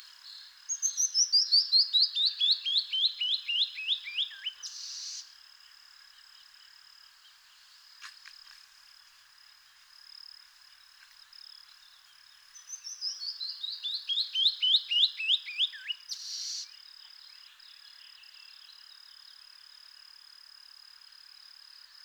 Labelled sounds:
Canyon Wren (Catherpes mexicanus)
- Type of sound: song
- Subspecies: mexicanus
- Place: Botanical Garden UNAM, Mexico
- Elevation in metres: 2300
- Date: 2018-06-06 08:30
- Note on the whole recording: wildtronics Mono Amplified Tascam DR 05 Audacity aufilter